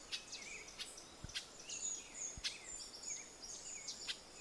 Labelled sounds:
Scarlet-rumped Tanager (Ramphocelus passerinii)
- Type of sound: call
- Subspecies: passerinii
- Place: TCU Research Station, Costa Rica
- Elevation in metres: 700
- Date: 2011-03-15 06:20
- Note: Alarm calls from a pair, nest nearby, forest edge